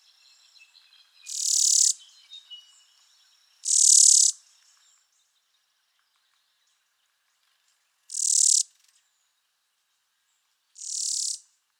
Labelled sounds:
Crescent-chested Warbler (Oreothlypis superciliosa)
- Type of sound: song